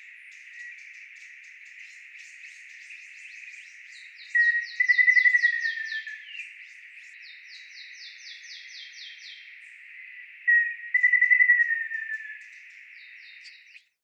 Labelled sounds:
Black-faced Antthrush (Formicarius analis)
- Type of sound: song